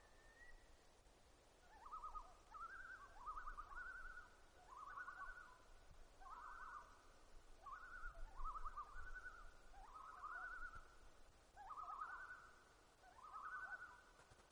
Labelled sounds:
Common Loon (Gavia immer)
- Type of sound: call